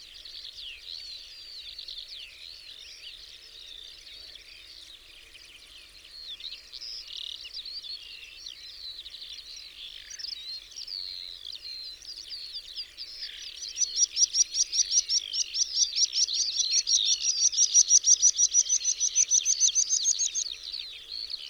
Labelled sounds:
Meadow Pipit (Anthus pratensis)
- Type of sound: song